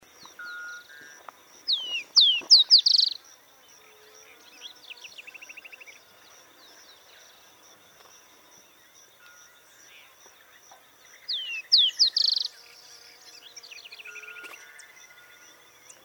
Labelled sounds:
Rufous-collared Sparrow (Zonotrichia capensis)
- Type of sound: song
- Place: Serra dos Carajás. Road to Salobo, Brazil
- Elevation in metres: 700
- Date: 2005-10-26 17:00
- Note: In 'canga' (cerrado-like vegetation on outcrops of iron ore), surrounded by terra firme forest